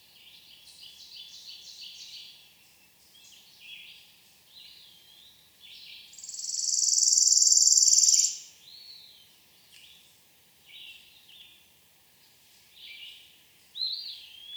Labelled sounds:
Worm-eating Warbler (Helmitheros vermivorum)
- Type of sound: song